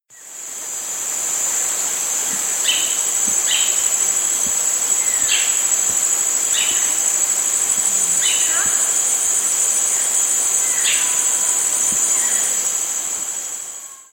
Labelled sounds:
Black-headed Antbird (Percnostola rufifrons)
- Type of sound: call
- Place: Roura, Montagne des Chevaux, French Guiana
- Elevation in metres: 110
- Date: 2019-11-01 17:30